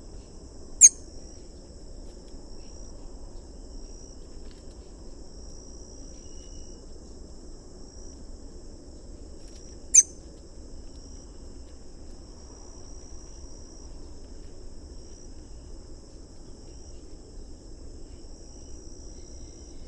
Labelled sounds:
Cinnamon-bellied Saltator (Saltator grandis)
- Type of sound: call